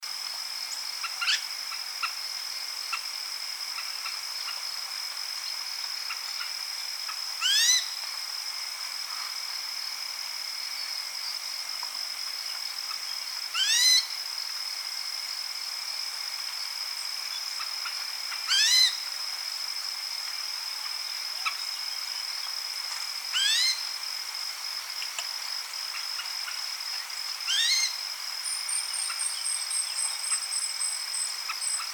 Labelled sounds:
Philippine Bulbul (Hypsipetes philippinus)
- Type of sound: call
- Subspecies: saturatior
- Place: New Bataan, Compostela Valley, Davao Region, Philippines
- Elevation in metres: 1300
- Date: 2020-02-10 15:40